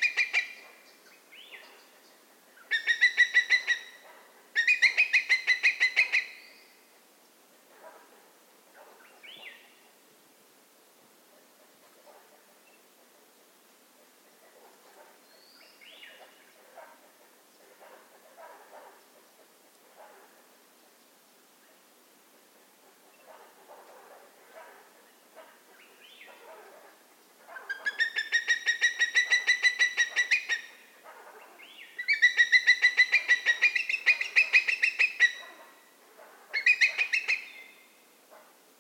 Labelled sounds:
Crowned Eagle (Stephanoaetus coronatus)
- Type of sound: call